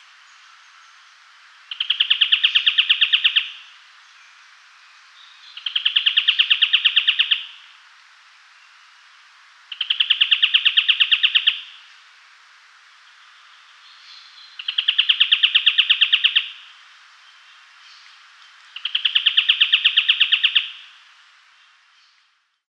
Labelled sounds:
Ochre-flanked Tapaculo (Eugralla paradoxa)
- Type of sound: song